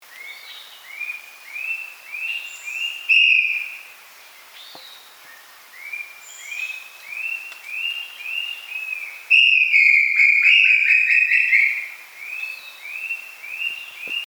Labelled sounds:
Brown Tinamou (Crypturellus obsoletus)
- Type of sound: song
- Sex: male
- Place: Green Trail, Reserva Ecológica de Guapiaçu, RJ, Brazil
- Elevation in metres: 170
- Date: 2017-10-16 14:00
- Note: Heard first then used playback to try to get a look, about 25ft away in mid-successional Atlantic rain forest. Slightly similar sounding Grey-hooded Attila sings at 0:00, 0:05 and 0:12, sometimes slightly overlapping with Tinamou